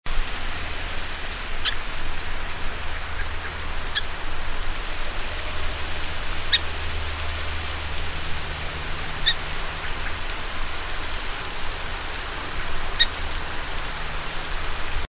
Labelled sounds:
Song Sparrow (Melospiza melodia)
- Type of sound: call
- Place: Swan Lake, Victoria, Vancouver Island, BC, Canada
- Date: 2012-08-31 17:23